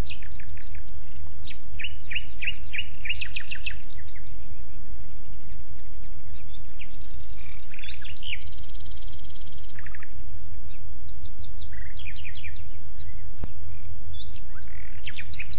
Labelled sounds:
Common Nightingale (Luscinia megarhynchos)
- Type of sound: song